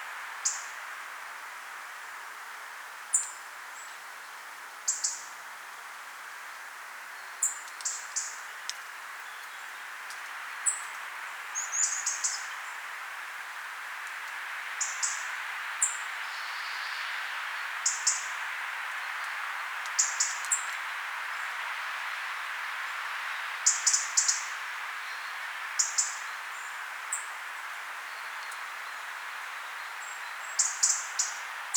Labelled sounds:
Song Thrush (Turdus philomelos)
- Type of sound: flight call